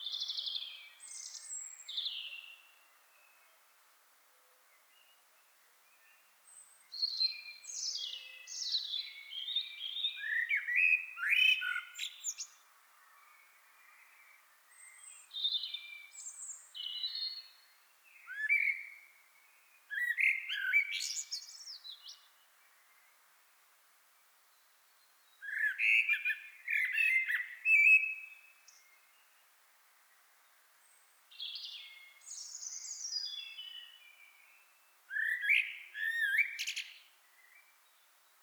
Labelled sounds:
Common Blackbird (Turdus merula)
- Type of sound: dawn song